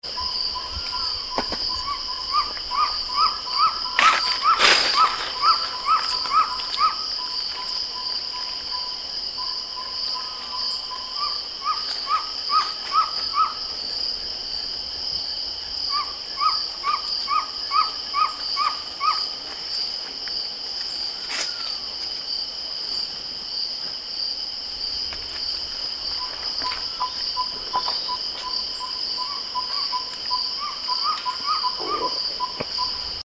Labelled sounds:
Bar-tailed Trogon (Apaloderma vittatum)
- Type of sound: song
- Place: Mount Cameroon, Cameroon
- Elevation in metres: 1400
- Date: 2012-03-27
- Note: A pair found by our guide down slope and taped in